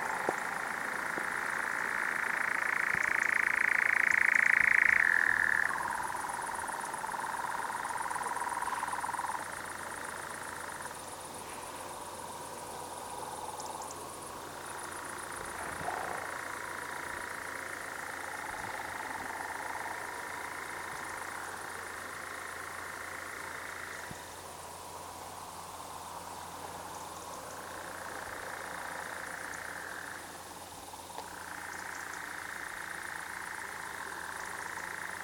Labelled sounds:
European Nightjar (Caprimulgus europaeus)
- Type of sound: song